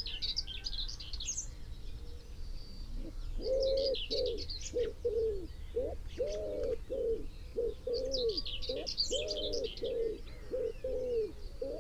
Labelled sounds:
Common Whitethroat (Curruca communis)
- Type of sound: song